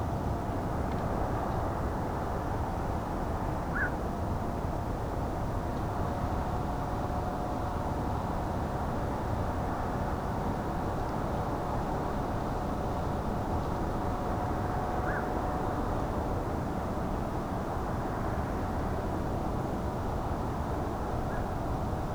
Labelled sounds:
Black-crowned Night Heron (Nycticorax nycticorax)
- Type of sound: nocturnal flight call
- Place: Mouroux, Seine-et-Marne, Île-de-France, France
- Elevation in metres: 140
- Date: 2024-03-24 21:30